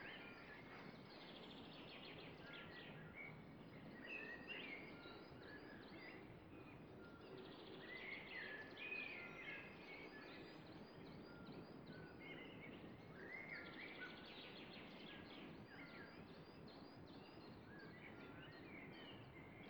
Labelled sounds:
Eurasian Pygmy Owl (Glaucidium passerinum)
- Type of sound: call
- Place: Starnberg (near Andechs), Oberbayern, Bayern, Germany
- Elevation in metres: 700
- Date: 2018-04-21 06:00
- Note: Low pass filter applied to suppress surrounding sounds. Conifer forrest